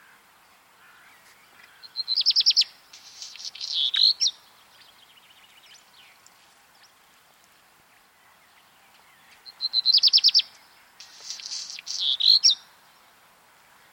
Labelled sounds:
Black Redstart (Phoenicurus ochruros)